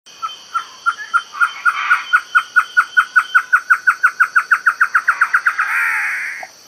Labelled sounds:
Great Antshrike (Taraba major)
- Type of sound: song
- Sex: male
- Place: Pousada Piuval, Transpantaneira km 12, Poconé, MT, Brazil
- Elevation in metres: 120
- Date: 2017-10-18 08:44